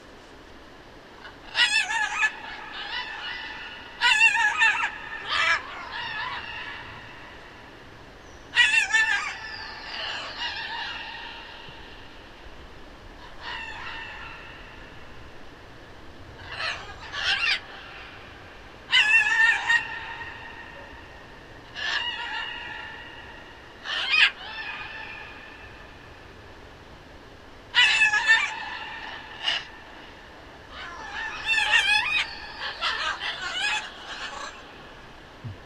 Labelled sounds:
Military Macaw (Ara militaris)
- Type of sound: call